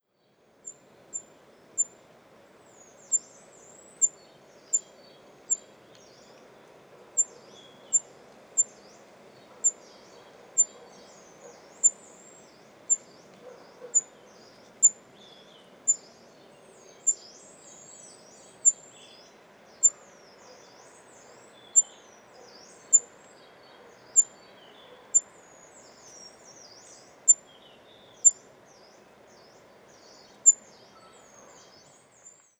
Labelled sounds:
Olive-backed Pipit (Anthus hodgsoni)
- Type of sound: alarm call
- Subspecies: yunnanensis
- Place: Muchinka, Russian Federation
- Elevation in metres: 160
- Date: 2016-05-19 07:39